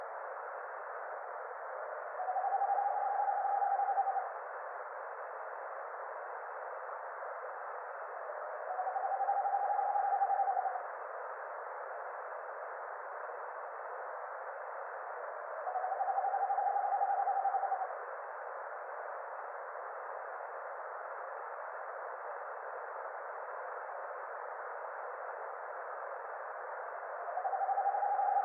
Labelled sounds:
Tawny Owl (Strix aluco)
- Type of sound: call
- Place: Navailles-Angos, Pyrénées-Atlantiques, Aquitaine, France
- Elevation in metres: 280
- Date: 2013-09-25 23:30
- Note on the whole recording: I captured this cooing while recording Strix aluco. Male? Female? Young? Other ? Thank you in advance for your help. Bernard. According to Jarek Matusiak, it would be a "bubbling-call"/"hooting call" - probably the female because of uprising tonality on the beginning and "staccato" type - (male - "legato" type, downfalling tonality on the beging). On 0:27 can be hearable the "ke-wick" call of male (low pitched than female)